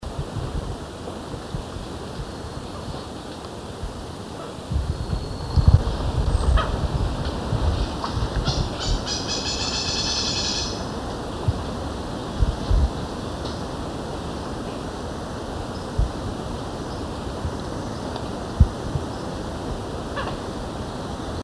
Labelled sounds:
Olivaceous Piha (Snowornis cryptolophus)
- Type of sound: call
- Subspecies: mindoensis
- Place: Pichincha: 'Tandayapa Bird Lodge', Ecuador
- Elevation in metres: 1700
- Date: 2002-07-08 09:45